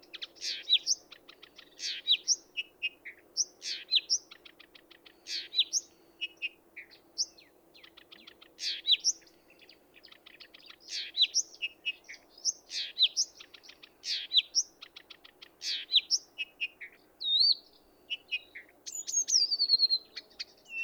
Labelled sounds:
Blyth's Reed Warbler (Acrocephalus dumetorum)
- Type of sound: song